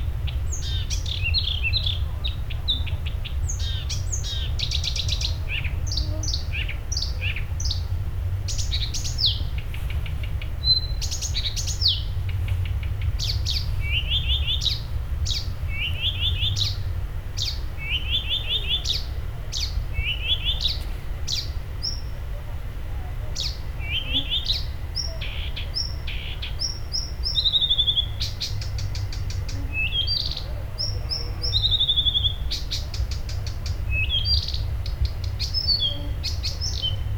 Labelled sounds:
Blyth's Reed Warbler (Acrocephalus dumetorum)
- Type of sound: song